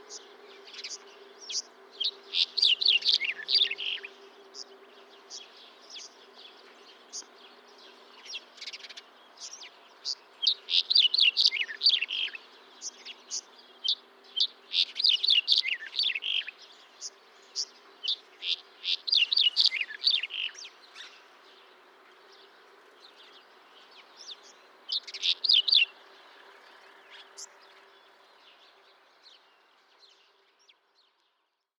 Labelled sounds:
Black-headed Bunting (Emberiza melanocephala)
- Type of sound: song